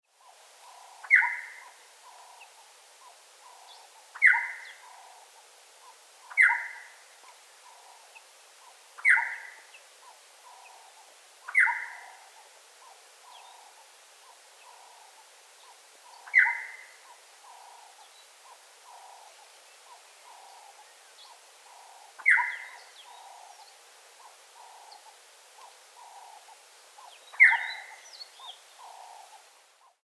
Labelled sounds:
Black-headed Oriole (Oriolus larvatus)
- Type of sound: song
- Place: Kasanka National Park, Zambia
- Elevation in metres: 1200
- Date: 2020-06-18